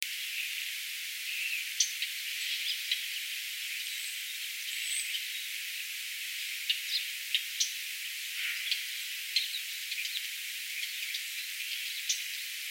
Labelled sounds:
Black-throated Grey Warbler (Setophaga nigrescens)
- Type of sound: call
- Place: 2310 North Wygant Street, North Portland, Multnomah County, Oregon, United States
- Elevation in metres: 60
- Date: 2020-09-22 16:52